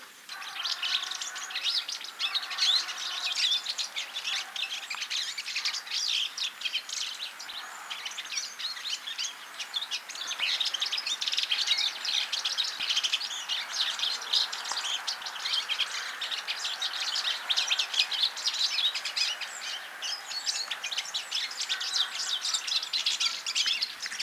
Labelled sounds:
Black-chinned Siskin (Spinus barbatus)
- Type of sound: call, song
- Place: El Manzano, Rio Maipo, San José de Maipo, Santiago, Chile
- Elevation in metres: 890
- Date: 2022-07-15 12:20
- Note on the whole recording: DCB 850-3